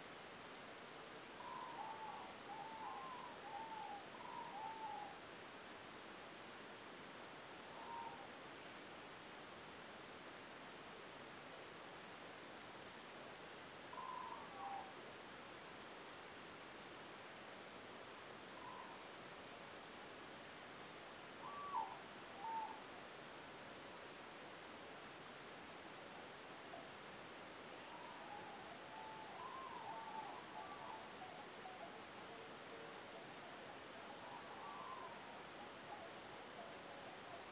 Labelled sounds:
Common Crane (Grus grus)
- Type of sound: call